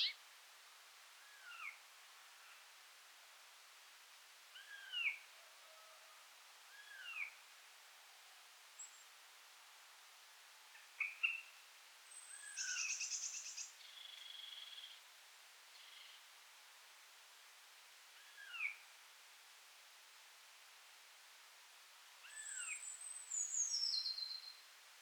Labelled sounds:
Eurasian Jay (Garrulus glandarius)